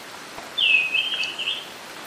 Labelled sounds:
Greenish Schiffornis (Schiffornis virescens)
- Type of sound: song
- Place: Santo Amaro da Imperatriz, Hotel Plaza SPA, Santa Catarina, Brazil
- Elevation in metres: 220
- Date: 2022-05-12 7:50